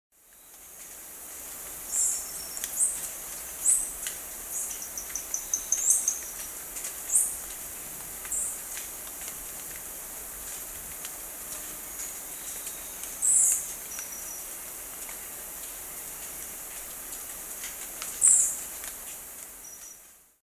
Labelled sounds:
Velvet-purple Coronet (Boissonneaua jardini)
- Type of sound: call, display song?, calls
- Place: Esmeraldas: Río Negro Chico, S of Alto Tambo, Ecuador
- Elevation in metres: 1100